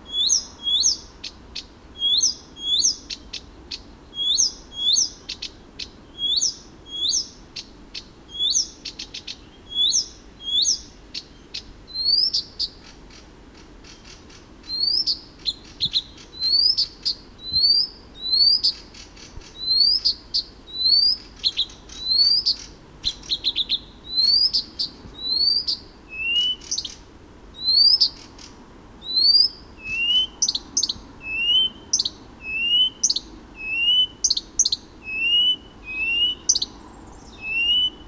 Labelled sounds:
Blyth's Reed Warbler (Acrocephalus dumetorum)
- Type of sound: song